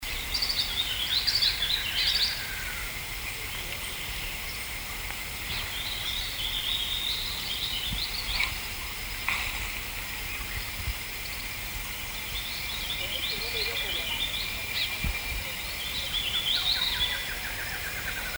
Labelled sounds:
Brown-capped Vireo (Vireo leucophrys)
- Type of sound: song
- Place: Veredas Cayapal/Buenavista/Anatoli (Puerto Lleras-Cachipay), La Mesa, Cundinamarca, Colombia
- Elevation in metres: 1650
- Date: 2000-05-31